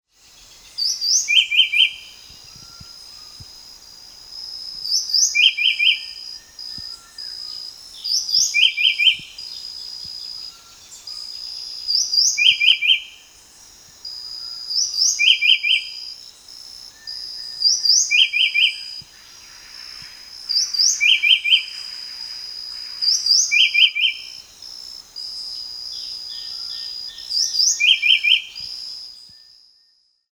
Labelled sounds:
White-breasted Wood Wren (Henicorhina leucosticta)
- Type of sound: song
- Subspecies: hauxwelli
- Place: El Para, east of Archidona, Napo, Ecuador
- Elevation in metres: 750
- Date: 2007-08-19